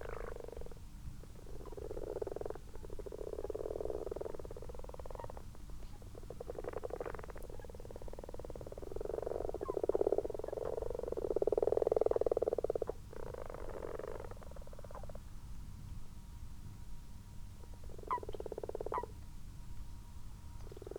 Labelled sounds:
Common Frog (Rana temporaria)
- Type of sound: advertisement call